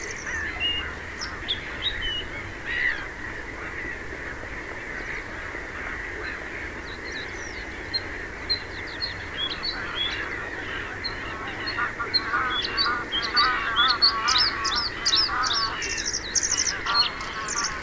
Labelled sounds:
Bluethroat (Luscinia svecica)
- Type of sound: song